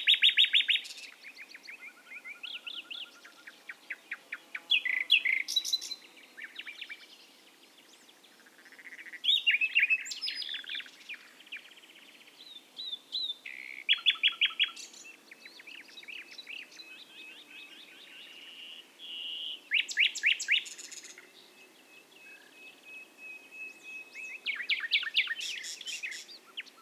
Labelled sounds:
Common Nightingale (Luscinia megarhynchos)
- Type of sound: song